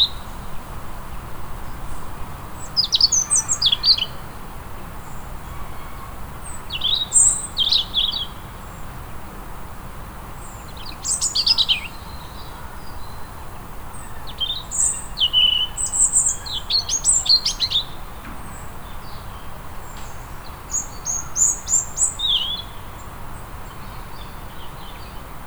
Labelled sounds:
European Robin (Erithacus rubecula)
- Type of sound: song